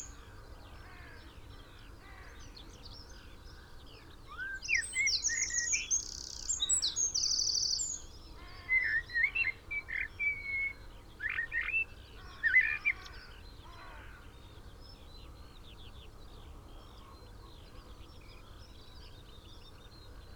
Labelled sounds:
Common Blackbird (Turdus merula)
- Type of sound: song